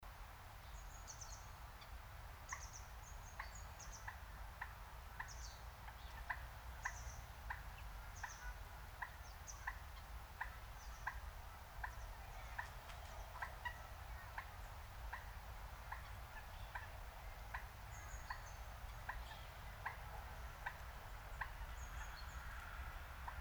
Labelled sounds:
Common Moorhen (Gallinula chloropus)
- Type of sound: call
- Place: Córdoba, Córdoba, Andalucía, Spain
- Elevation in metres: 90
- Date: 2018-01-01